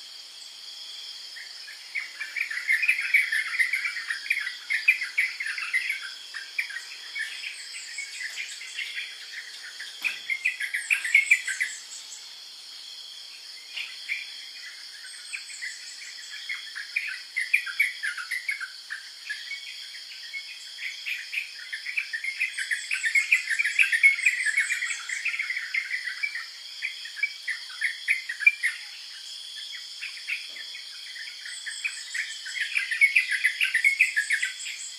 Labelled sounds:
Yellow-vented Bulbul (Pycnonotus goiavier)
- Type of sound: song